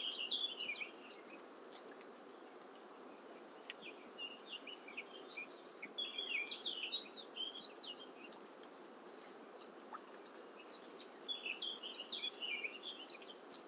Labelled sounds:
Eurasian Blackcap (Sylvia atricapilla)
- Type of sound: song